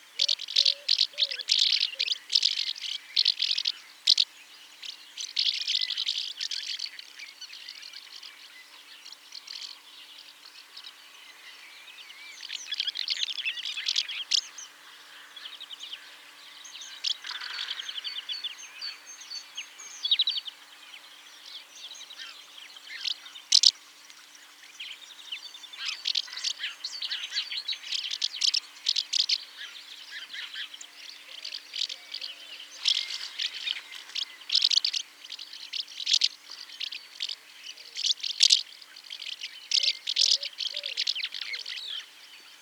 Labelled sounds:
Common House Martin (Delichon urbicum)
- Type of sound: call, flight call
- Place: Rogliano, Haute-Corse, Corse, France
- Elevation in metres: 0
- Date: 2019-04-12 07:00